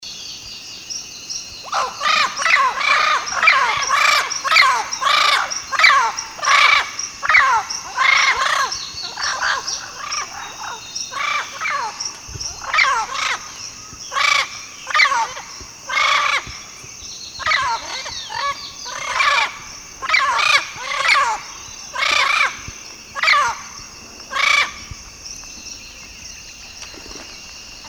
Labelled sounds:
Yellow-crowned Amazon (Amazona ochrocephala)
- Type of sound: call
- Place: Portillo, S of Iberia, Madre de Dios, Peru
- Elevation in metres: 300
- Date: 2011-11-18 05:45
- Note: Natural calls from a group of four birds as they took off (same birds as in XC91561)